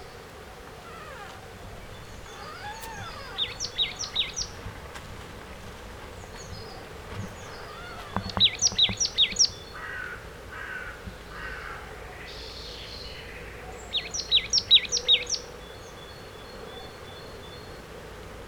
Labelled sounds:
Marsh Tit (Poecile palustris)